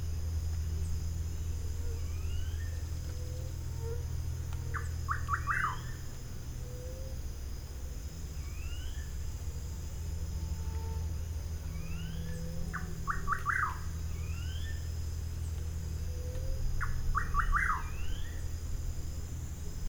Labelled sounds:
Rufous Nightjar (Antrostomus rufus)